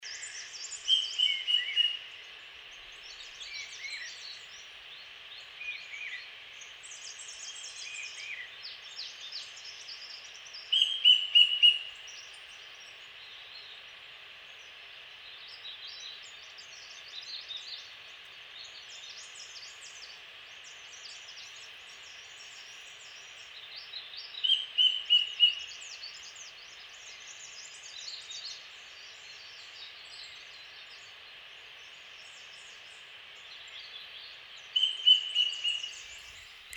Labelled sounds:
Bay Woodpecker (Blythipicus pyrrhotis)
- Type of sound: call
- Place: Yuksom, West Sikkim, Sikkim, India
- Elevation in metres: 1600
- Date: 2019-04-23 09:30